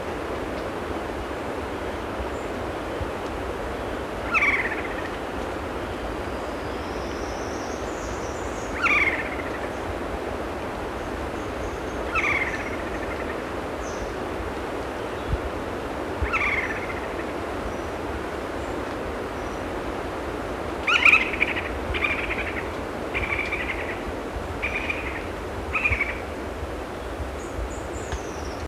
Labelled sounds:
Golden-headed Quetzal (Pharomachrus auriceps)